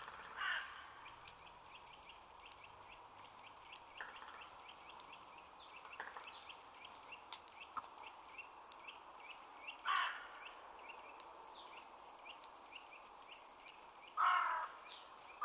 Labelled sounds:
Great Spotted Woodpecker (Dendrocopos major)